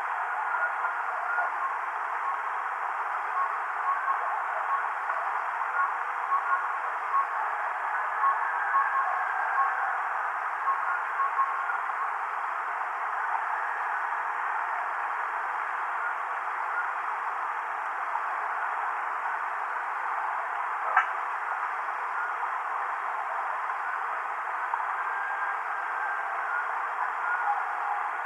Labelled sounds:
Collared Owlet (Taenioptynx brodiei)
- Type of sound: song